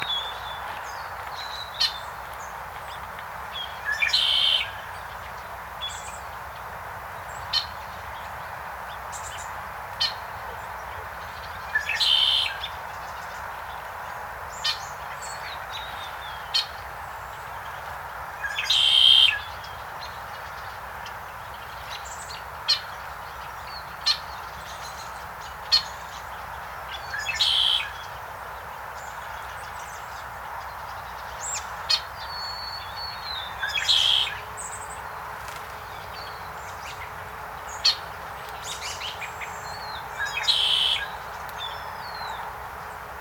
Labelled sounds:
Virginia Rail (Rallus limicola)
- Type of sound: call
- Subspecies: limicola
- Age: adult
- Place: Swan Lake, Victoria, B.C., Canada
- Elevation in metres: 10
- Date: 2021-10-06 17:20
- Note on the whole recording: Calls from single individual from within dense reed beds in marshy area on southern edge of Swan Lake